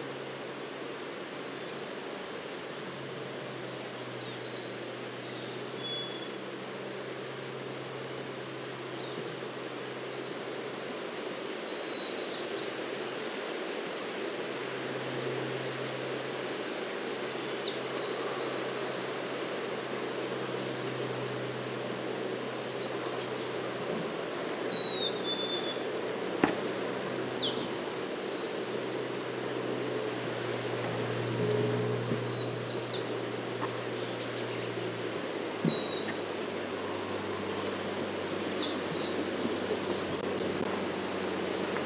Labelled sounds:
Golden-crowned Sparrow (Zonotrichia atricapilla)
- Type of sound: song